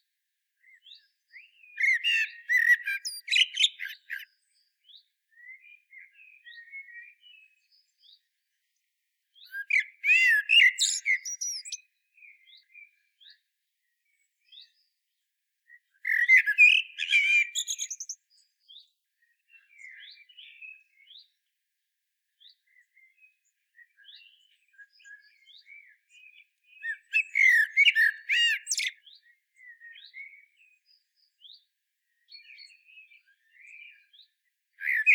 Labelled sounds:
Common Blackbird (Turdus merula)
- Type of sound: song